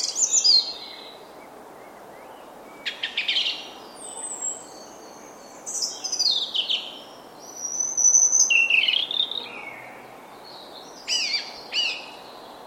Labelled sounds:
Song Thrush (Turdus philomelos)
- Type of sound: song